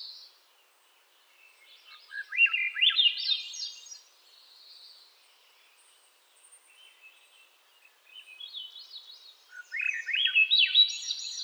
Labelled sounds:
Swainson's Thrush (Catharus ustulatus)
- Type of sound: song